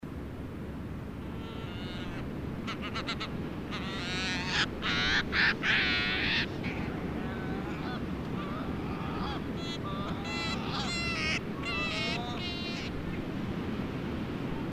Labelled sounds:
Audouin's Gull (Ichthyaetus audouinii)
- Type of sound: alarm, flight call
- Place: Platja de Migjorn, Delta de l'Ebre, Catalunya, Spain
- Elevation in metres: 0
- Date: 2010-03-29 14:10